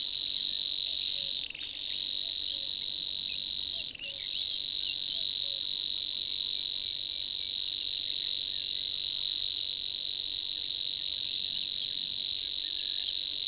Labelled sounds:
Savi's Warbler (Locustella luscinioides)
- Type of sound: song